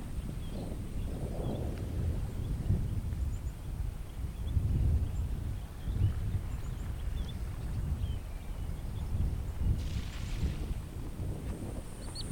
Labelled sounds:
Little Black Cormorant (Phalacrocorax sulcirostris)
- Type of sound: call